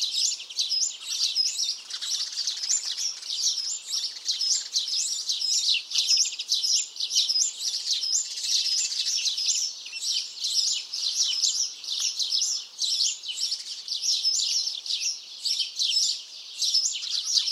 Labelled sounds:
Spanish Sparrow (Passer hispaniolensis)